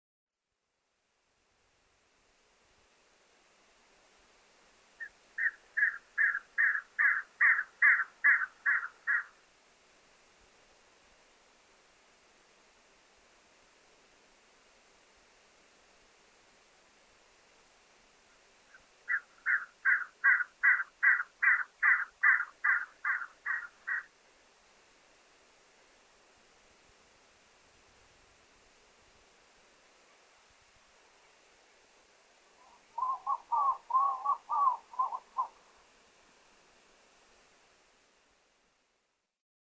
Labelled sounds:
Giant Snipe (Gallinago undulata)
- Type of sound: call, call from the ground and wings sounds in high flight display
- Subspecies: gigantea
- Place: Estancia Maria Concepcion (Ruta 72), Santo Tome, Virasoro, Corrientes, Argentina